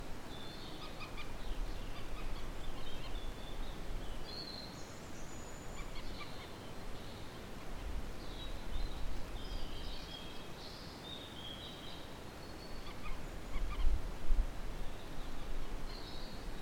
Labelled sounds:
Common Moorhen (Gallinula chloropus)
- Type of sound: nocturnal flight call
- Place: Great Britain (near London), Greater London, England, United Kingdom
- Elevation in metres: 70
- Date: 2021-03-02 04:03